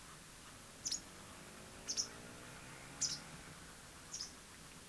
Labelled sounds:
White Wagtail (Motacilla alba)
- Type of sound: call
- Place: Suedsee, Laupheim, Biberach, Tübingen, Baden-Württemberg, Germany
- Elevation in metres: 500
- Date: 2023-10-01 17:10